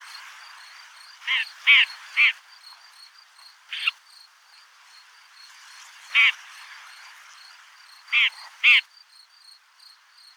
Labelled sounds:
Red-backed Shrike (Lanius collurio)
- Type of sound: call
- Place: Enisala, Comuna Sarichioi, Județul Tulcea, Romania
- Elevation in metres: 20
- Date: 2014-06-24 17:30